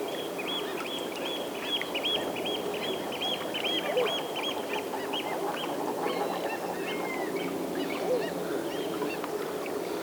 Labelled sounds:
Common Eider (Somateria mollissima)
- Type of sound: song